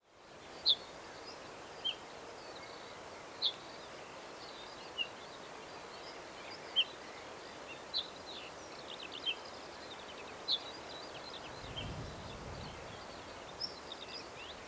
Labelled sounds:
Ortolan Bunting (Emberiza hortulana)
- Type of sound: call, song
- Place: Saint-Pierre-de-la-Fage, Hérault, Occitanie, France
- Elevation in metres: 650
- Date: 2017-06-03 21:20